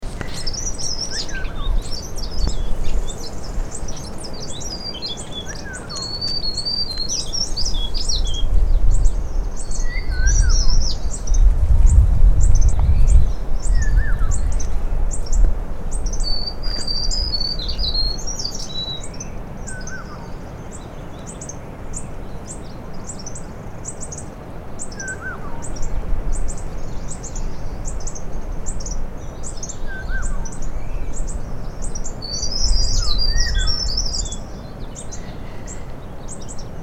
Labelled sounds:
Himalayan Shortwing (Brachypteryx cruralis)
- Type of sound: immature male? song
- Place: Eaglenest Wildlife Sanctuary, Arunachal Pradesh, India
- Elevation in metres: 2800
- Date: 2012-04-22 11:30
- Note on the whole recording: The bird singing was in brown plumage with a lot of rufous around the face